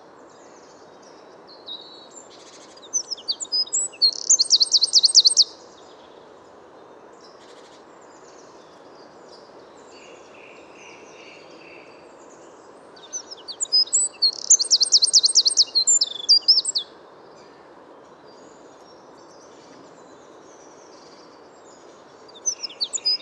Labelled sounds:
Eurasian Wren (Troglodytes troglodytes)
- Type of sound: song